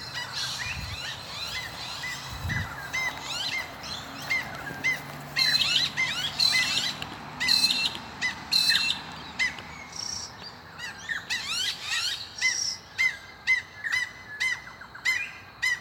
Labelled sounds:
Noisy Friarbird (Philemon corniculatus)
- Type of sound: call